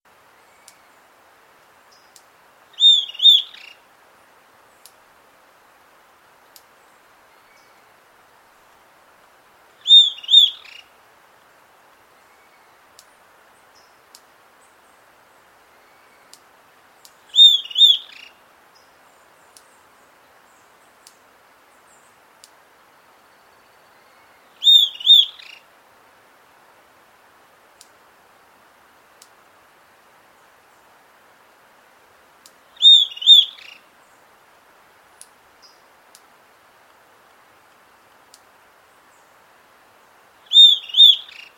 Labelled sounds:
Southern Antpipit (Corythopis delalandi)
- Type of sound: call, song
- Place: Santo Antônio do Leverger, Santo Antônio do Leverger, Mato Grosso, Brazil
- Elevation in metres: 150
- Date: 2013-08-15 09:00